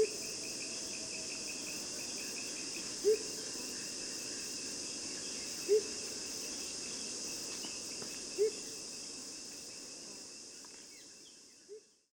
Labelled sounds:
Yellow-billed Barbet (Trachyphonus purpuratus)
- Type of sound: song